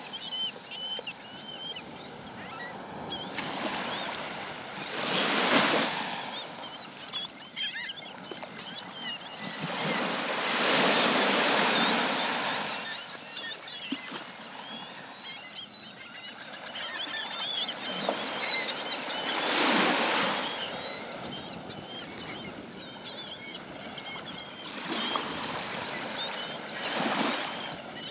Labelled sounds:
Laughing Gull (Leucophaeus atricilla)
- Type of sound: call